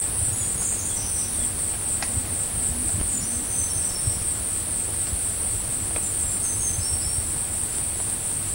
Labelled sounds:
Snowy-browed Flycatcher (Ficedula hyperythra)
- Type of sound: song
- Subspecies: vulcani
- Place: Ijen, East Java, Indonesia
- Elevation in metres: 1900
- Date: 1990-06-30 05:14